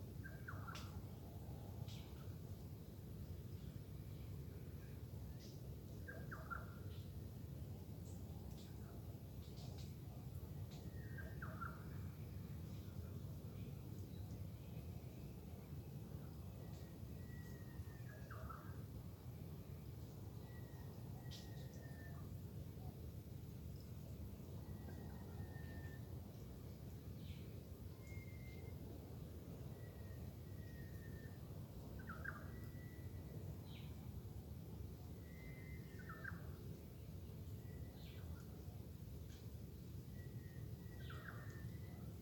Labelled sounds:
Mangrove Robin (Peneothello pulverulenta)
- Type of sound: song